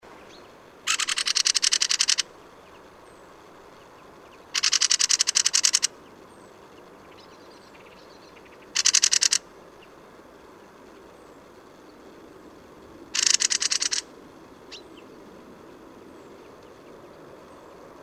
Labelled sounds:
Mistle Thrush (Turdus viscivorus)
- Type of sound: call
- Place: L'Anoia (near Els Hostalets de Pierola), Barcelona, Cataluña, Spain
- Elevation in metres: 190
- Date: 2018-12-15 08:30